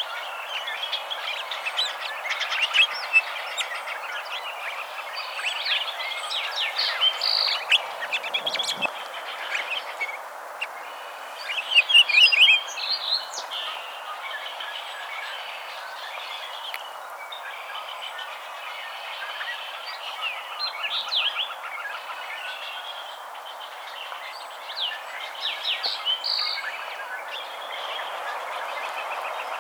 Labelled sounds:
Pine Grosbeak (Pinicola enucleator)